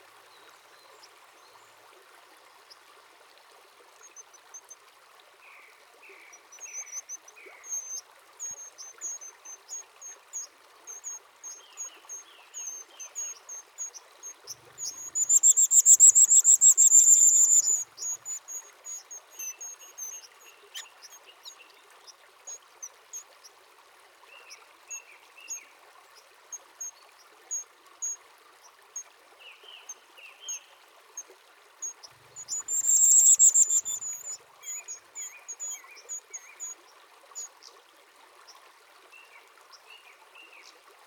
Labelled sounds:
White-throated Dipper (Cinclus cinclus)